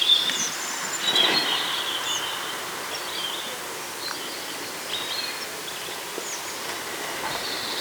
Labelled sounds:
Tree Pipit (Anthus trivialis)
- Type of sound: flight call
- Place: Rogliano, Haute-Corse, Corse, France
- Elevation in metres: 0
- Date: 2019-04-13 07:00